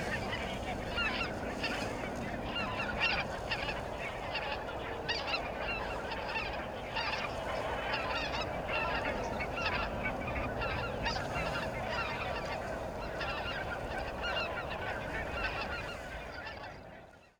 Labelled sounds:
Greater White-fronted Goose (Anser albifrons)
- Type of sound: call
- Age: adult
- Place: Eemdijk, Bunschoten, Utrecht, Netherlands
- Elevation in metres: 0
- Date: 2023-12-30 16:00
- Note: Huge flock of white-fronted goose feeding